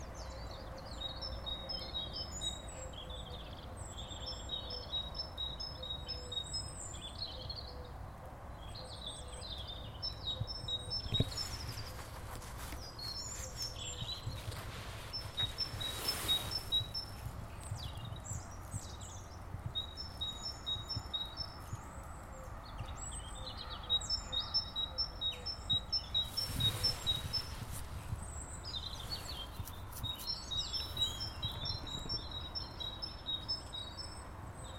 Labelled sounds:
Great Tit (Parus major)
- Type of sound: song
- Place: Alzuza, Navarra, Spain
- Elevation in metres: 550
- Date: 2016-02-14 10:30
- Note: Recorded singing in a Populus tree at 5-6 meters above ground level